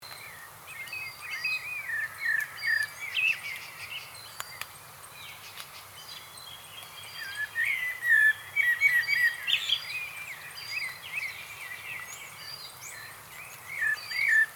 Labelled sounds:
Pale-breasted Thrush (Turdus leucomelas)
- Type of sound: song
- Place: Pousada do Parque, Chapada dos Guimares, Mato Grosso, Brazil
- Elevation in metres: 700
- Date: 2023-09-14 17:30